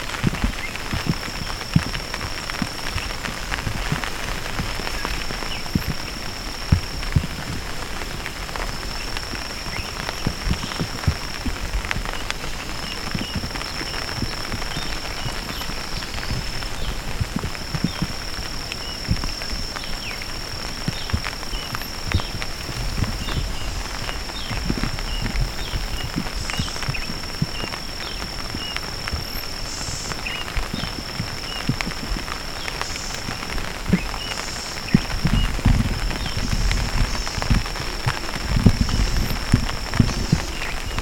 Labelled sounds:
Forbes's Mannikin (Lonchura forbesi)
- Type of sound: song